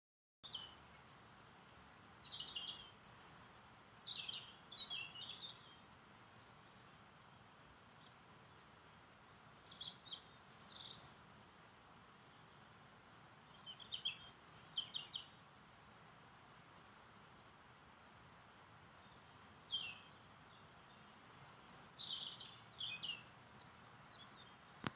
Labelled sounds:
European Robin (Erithacus rubecula)
- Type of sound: song
- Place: Castel Focognano (near Rassina), Provincia di Arezzo, Toscana, Italy
- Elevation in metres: 320
- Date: 2021-02-21 14:30